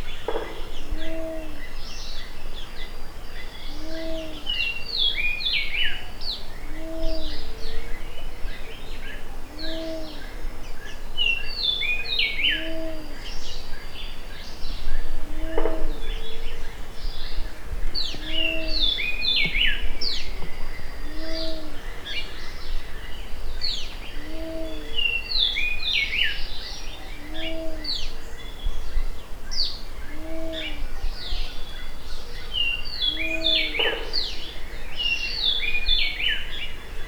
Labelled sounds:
Grey-headed Dove (Leptotila plumbeiceps)
- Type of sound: song